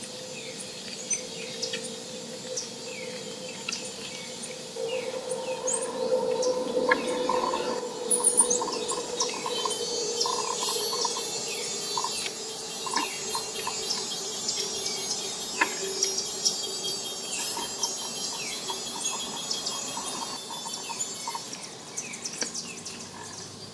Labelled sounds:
Paradise Tanager (Tangara chilensis)
- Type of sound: song
- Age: adult
- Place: Sinop, MT 423 Rio de Maria, Mato Grosso, Brazil
- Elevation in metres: 360
- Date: 2022-09-21 9:43
- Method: in the hand